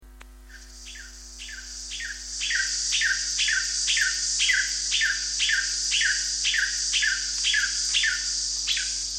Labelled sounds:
Grey-headed Bristlebill (Bleda canicapillus)
- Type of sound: song?
- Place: Freetown Peninsula, Sierra Leone
- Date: 2006-12-02